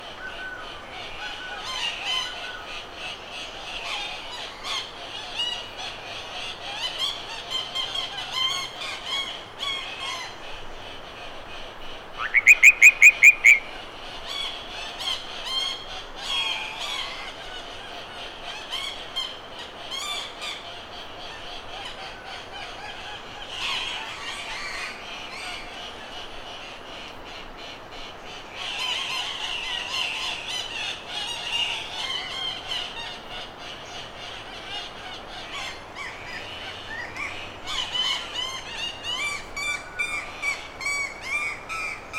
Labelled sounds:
Andean Cock-of-the-rock (Rupicola peruvianus)
- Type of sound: dawn song
- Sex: male
- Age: adult
- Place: Nanegalito (near Tandayapa), Distrito Metropolitano de Quito, Pichincha, Ecuador
- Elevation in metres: 1800
- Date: 2022-07-31 08:30